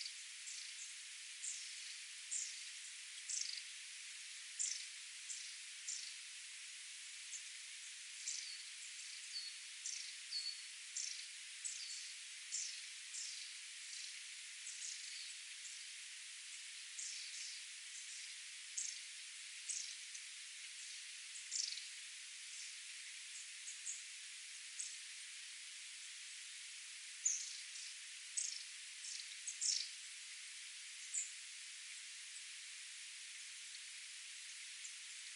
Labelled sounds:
Long-tailed Tit (Aegithalos caudatus)